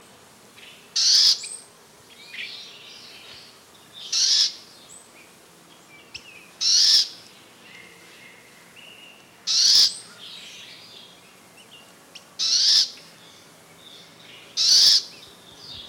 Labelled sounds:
Sinaloa Wren (Thryophilus sinaloa)
- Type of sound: call
- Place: Cerro de San Juan, Nayarit, Mexico
- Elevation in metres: 1000
- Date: 2002-04-06 10:00
- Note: ID certainty 100%. (Archiv. tape 147 side B track 8 seq. A)